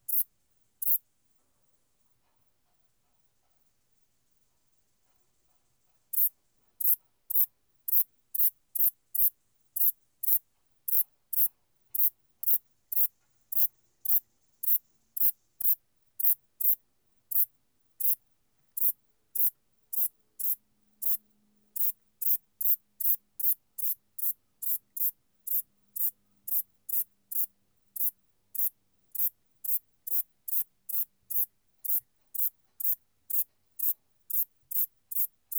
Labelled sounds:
Ephippiger diurnus
- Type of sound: calling song